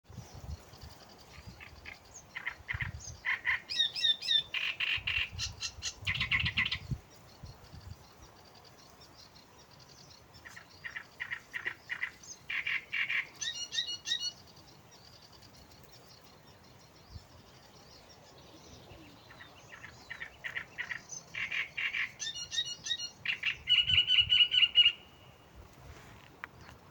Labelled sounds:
Great Reed Warbler (Acrocephalus arundinaceus)
- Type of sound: song
- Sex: male
- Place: Bålsta--Hjälstaviken, Sweden
- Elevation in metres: 10
- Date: 2023-05-27 15:00